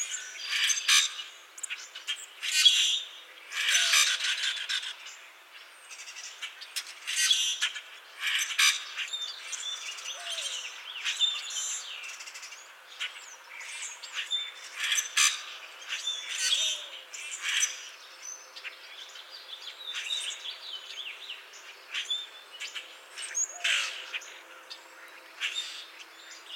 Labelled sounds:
Common Grackle (Quiscalus quiscula)